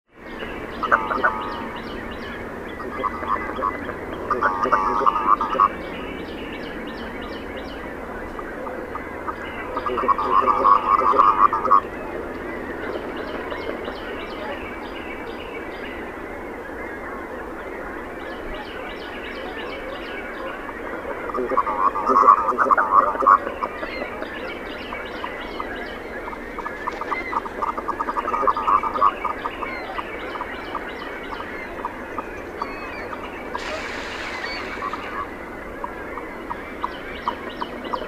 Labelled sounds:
Common Merganser (Mergus merganser)
- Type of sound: call
- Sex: male
- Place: Upper Hanover (near Pennsburg), Montgomery, Pennsylvania, United States
- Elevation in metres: 90
- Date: 2014-03-29 07:40